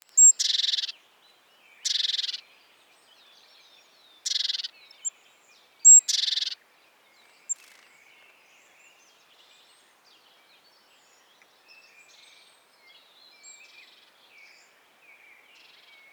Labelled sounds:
Great Tit (Parus major)
- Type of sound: call
- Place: Tapiku, Põltsamaa, Jõgeva County, Estonia
- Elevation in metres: 90
- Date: 2023-04-11 06:30